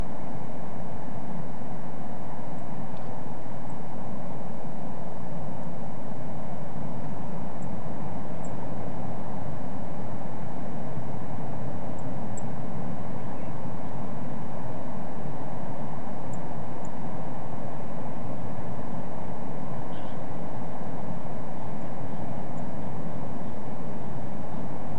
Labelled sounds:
Song Thrush (Turdus philomelos)
- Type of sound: nocturnal flight call
- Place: Ballyvoge, Cork, County Cork, Ireland
- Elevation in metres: 50
- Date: 2021-10-28 02:00